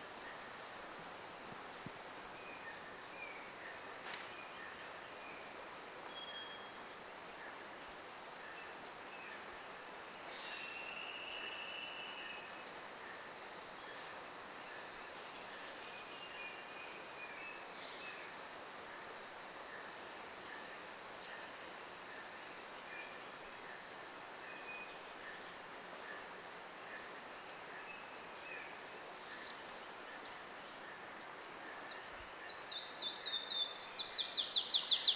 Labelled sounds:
Buff-rumped Warbler (Myiothlypis fulvicauda)
- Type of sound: song